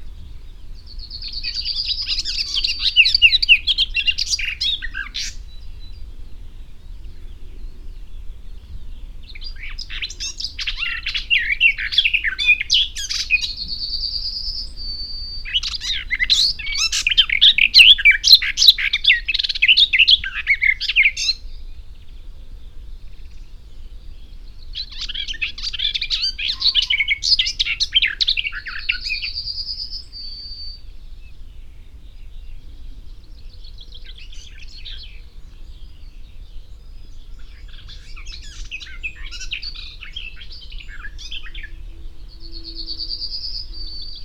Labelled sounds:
Eurasian Blackcap (Sylvia atricapilla)
- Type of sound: song